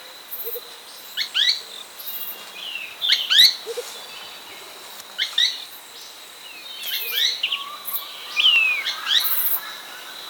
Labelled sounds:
Azara's Spinetail (Synallaxis azarae)
- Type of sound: song